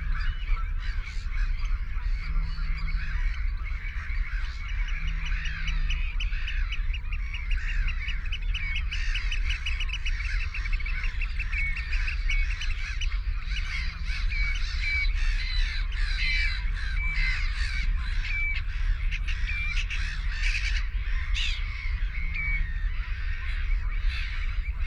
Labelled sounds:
Black-headed Gull (Chroicocephalus ridibundus)
- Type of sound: call